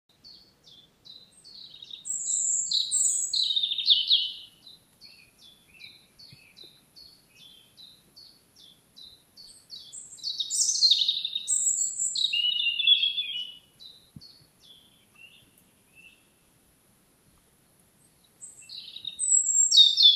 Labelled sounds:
European Robin (Erithacus rubecula)
- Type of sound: song
- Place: Brandenburg (near Tauche), Brandenburg, Germany
- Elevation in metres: 70
- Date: 2017-07-15 05:03